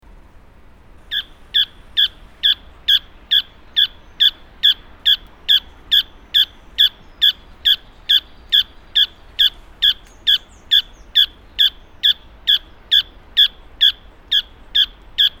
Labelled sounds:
Vilcabamba Tapaculo (Scytalopus urubambae)
- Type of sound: song
- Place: Soraypampa, Cuzco, Peru
- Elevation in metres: 3900
- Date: 2011-03-22 12:40
- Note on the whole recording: from a bird responding to playback, singing from about 1.5m up in a large Polylepis tree